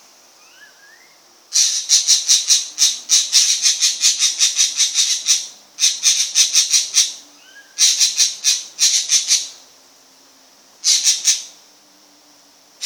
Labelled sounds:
Bushy-crested Jay (Cyanocorax melanocyaneus)